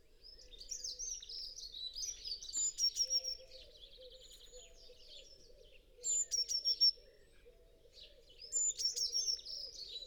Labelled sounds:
Eurasian Blue Tit (Cyanistes caeruleus)
- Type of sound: call